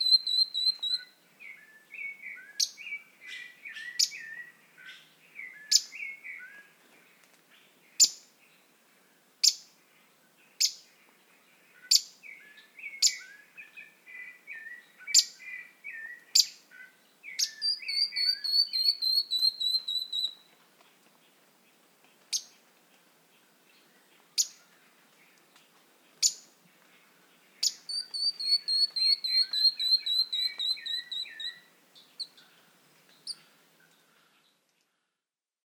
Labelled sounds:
Dusky Leaftosser (Sclerurus obscurior)
- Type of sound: song